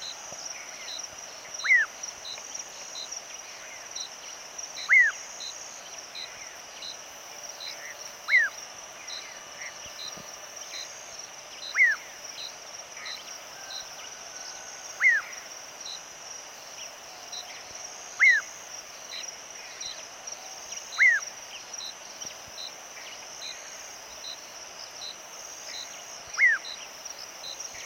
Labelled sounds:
Pygmy Nightjar (Nyctipolus hirundinaceus)
- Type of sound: song